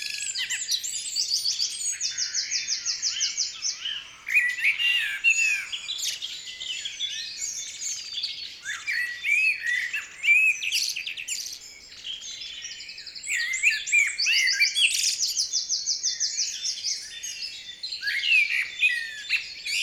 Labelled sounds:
Common Blackbird (Turdus merula)
- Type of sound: song